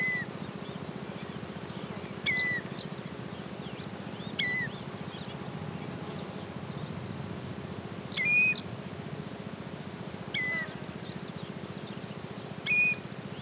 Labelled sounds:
Western Yellow Wagtail (Motacilla flava)
- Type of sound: call, flight call
- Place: Cabanas de Tavira (near Cabanas), Tavira, Faro, Portugal
- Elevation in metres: 0
- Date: 2019-05-25 10:50